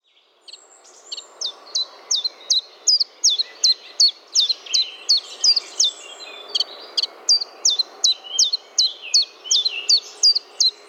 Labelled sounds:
Common Chiffchaff (Phylloscopus collybita)
- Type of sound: call, song
- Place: Boningen, Olten, Solothurn, Switzerland
- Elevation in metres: 420
- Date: 2017-06-15 05:41